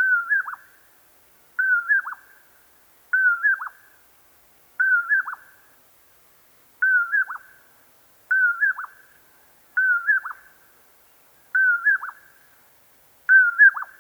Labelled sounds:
Common Poorwill (Phalaenoptilus nuttallii)
- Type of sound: song